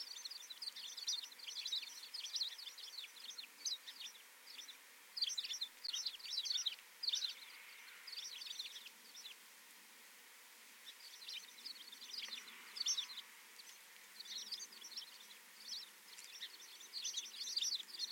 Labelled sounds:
American Tree Sparrow (Spizelloides arborea)